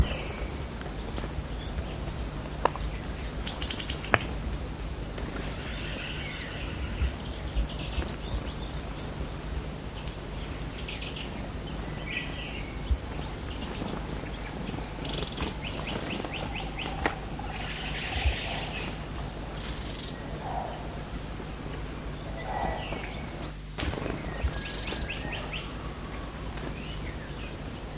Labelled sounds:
Luzon Striped Babbler (Zosterornis striatus)
- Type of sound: call
- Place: Luzon, Sierra Madre Mountains, near Mt. Hamut, inland from Tutigara, Philippines
- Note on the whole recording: Previously published on AVoCet as AV5628. Certainty: 100%. ID determined by: various calls, mostly high pitched of Luzon Striped Babbler, also on this cut Black-naped Monarch, also a short trill made by the Luzon Striped Babbler. GPS: Xeno-canto. Recorded May 20-24, 1997